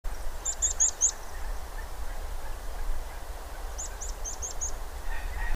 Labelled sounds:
Meadow Pipit (Anthus pratensis)
- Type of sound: flight call
- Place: espartinas, sevilla, andalucía, Spain
- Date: 2017-01-13
- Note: Grabado en una finca de olivar avandonada cerca de otra que sí está explotándose